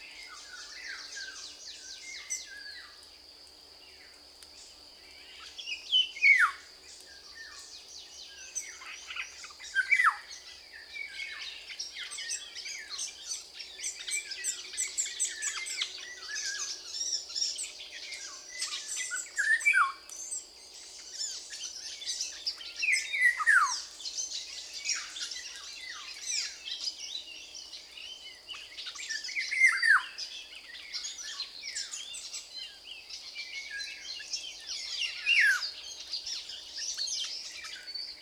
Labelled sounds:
Eurasian Golden Oriole (Oriolus oriolus)